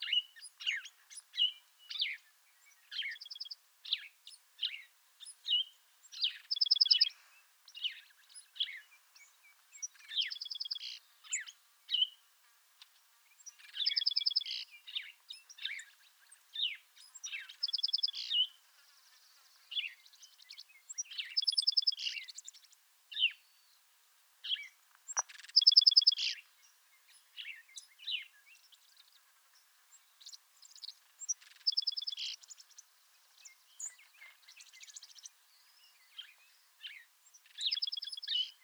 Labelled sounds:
Grey Vireo (Vireo vicinior)
- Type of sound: song